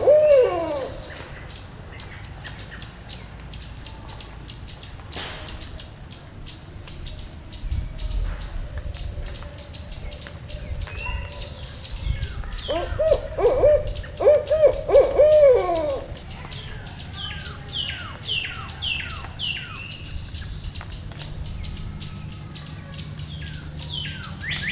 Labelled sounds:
Barred Owl (Strix varia)
- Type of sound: call